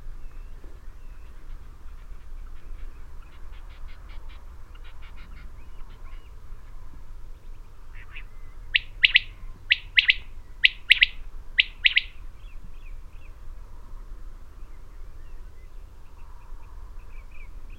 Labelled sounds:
Common Quail (Coturnix coturnix)
- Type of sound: call